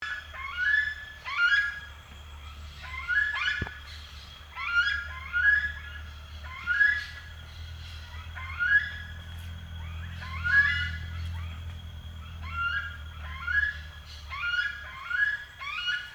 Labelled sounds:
Chestnut-winged Chachalaca (Ortalis garrula)
- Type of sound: call
- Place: Cartagena Botanical Gardens, Turbaco, Bolivar, Colombia
- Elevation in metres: 120
- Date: 2019-10-14 09:00
- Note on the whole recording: About 40m away in botanical garden